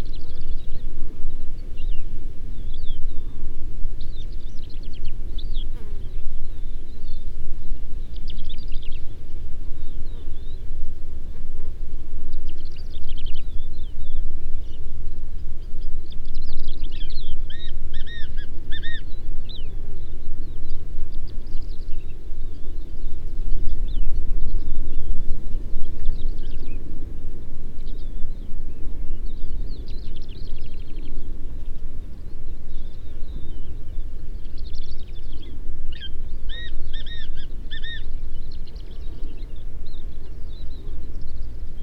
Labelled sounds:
Black Francolin (Francolinus francolinus)
- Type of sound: Song